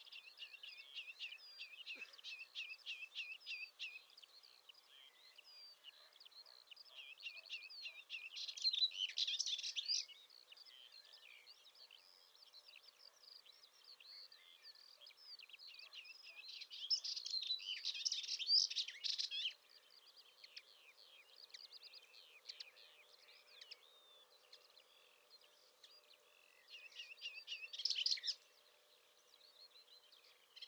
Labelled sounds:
Melodious Warbler (Hippolais polyglotta)
- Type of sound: song